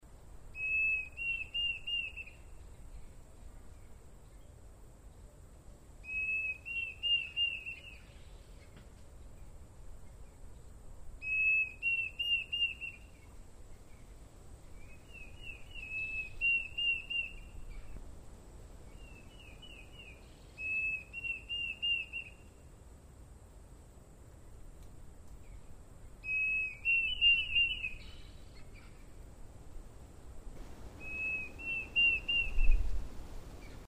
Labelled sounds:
Diederik Cuckoo (Chrysococcyx caprius)
- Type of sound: call
- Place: Hoedspruit, South Africa
- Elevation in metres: 512
- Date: 2008-12-06 16:45